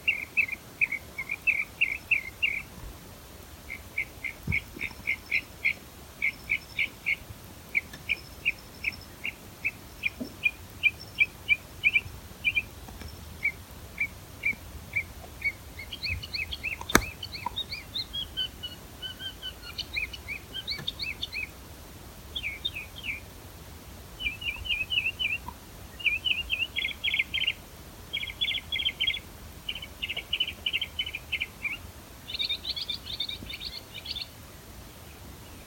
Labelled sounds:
Northern Mockingbird (Mimus polyglottos)
- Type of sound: song